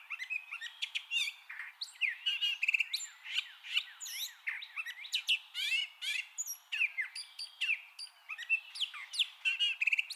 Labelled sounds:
Long-billed Thrasher (Toxostoma longirostre)